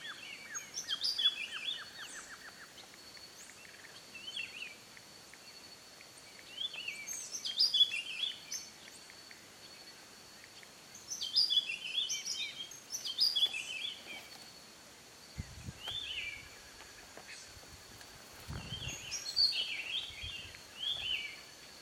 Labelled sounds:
Buff-throated Saltator (Saltator maximus)
- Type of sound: song
- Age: adult
- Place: Foz do rio Sucupira, Porto Franco, Maranhão, Brazil
- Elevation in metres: 140
- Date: 2022-12-06 7:14
- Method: in the hand